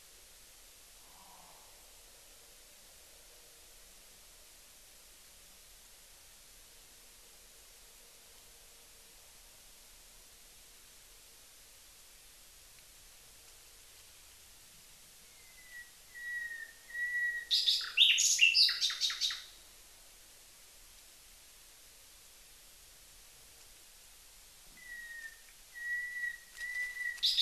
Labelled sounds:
Common Nightingale (Luscinia megarhynchos)
- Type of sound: song